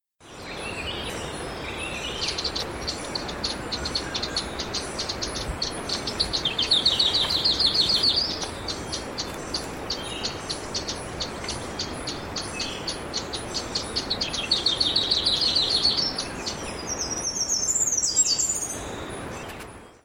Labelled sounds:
Black-crested Warbler (Myiothlypis nigrocristata)
- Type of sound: song
- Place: La Mucuy, Sierra Nevada NP, Merida, Venezuela
- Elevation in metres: 1700
- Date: 2001-03-12 00:00